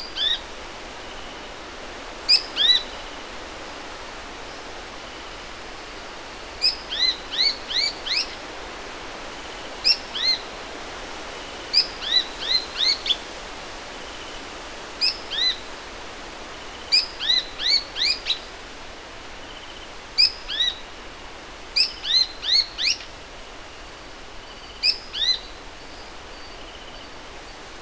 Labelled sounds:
Stripe-breasted Spinetail (Synallaxis cinnamomea)